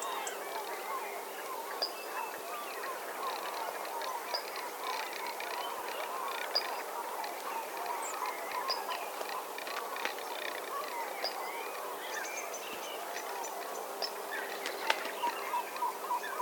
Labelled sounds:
Garganey (Spatula querquedula)